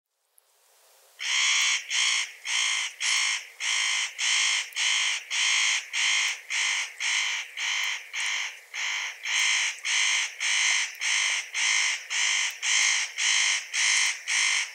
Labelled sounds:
Spotted Nutcracker (Nucifraga caryocatactes)
- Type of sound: call
- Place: Lümanda vald, Saaremaa, Estonia
- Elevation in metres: 0
- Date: 2017-09-19 10:52